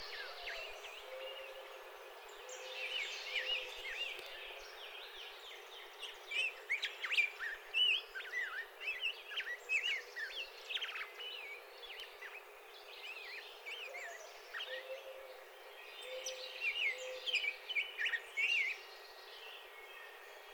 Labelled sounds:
Rose-breasted Grosbeak (Pheucticus ludovicianus)
- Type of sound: song, quiet song
- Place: Sewanee, Franklin County, Tennessee, United States
- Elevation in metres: 580
- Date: 2007-05-06 06:04